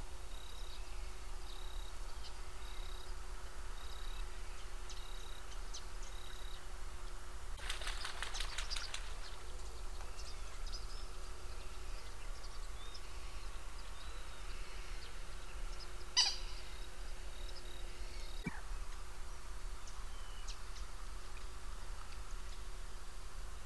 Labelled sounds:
Common Moorhen (Gallinula chloropus)
- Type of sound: call